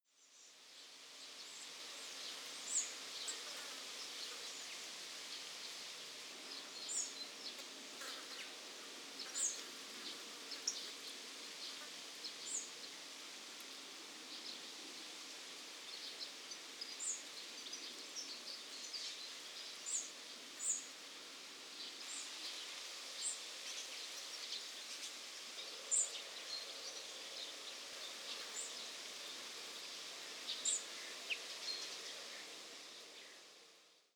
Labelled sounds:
Hawfinch (Coccothraustes coccothraustes)
- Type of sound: call
- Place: Pusztaeldorado (near Tiszagyenda), Tiszafüred District, Jász-Nagykun-Szolnok, Hungary
- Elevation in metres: 80
- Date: 2021-07-14 16:16